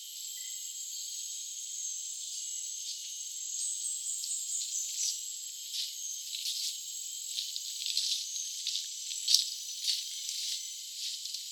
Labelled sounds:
Blue-eared Kingfisher (Alcedo meninting)
- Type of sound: begging call, call, duet, flight call
- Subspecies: meninting
- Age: adult, juvenile
- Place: Jelutong Tower, Central Catchment Nature Reserve, Singapore
- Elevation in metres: 30
- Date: 2023-05-30 08:00
- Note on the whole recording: Recorded the whole sequence from a bridge overlooking a stream. Adult seen flying over the bridge multiple times (when the calls were the loudest- 1:50, 3:59 onwards made 3 passes over the bridge), presumably begging calls heard when the birds were out of sight (1:06)